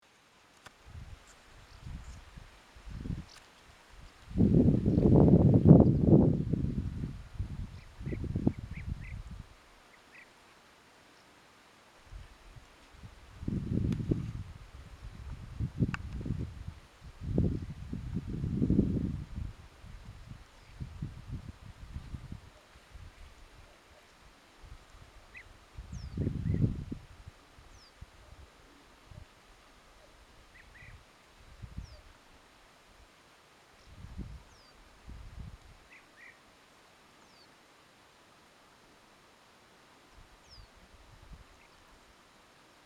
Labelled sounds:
European Bee-eater (Merops apiaster)
- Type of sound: flight call
- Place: Toky, Pidvolochys'kyi district, Ternopil's'ka oblast, Ukraine
- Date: 2017-09-04 13:17